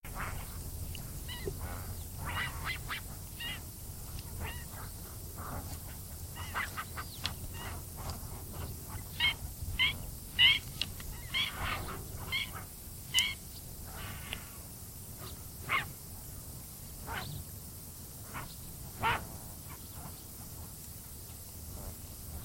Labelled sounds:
Lesser Flamingo (Phoeniconaias minor)
- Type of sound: call
- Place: Port Elizabeth, Port Elizabeth, Eastern Cape, South Africa
- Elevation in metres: 10
- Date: 2016-05-26 15:30
- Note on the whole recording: Recorded this call at a large pan full of Lesser Flamingos in the late afternoon in autumn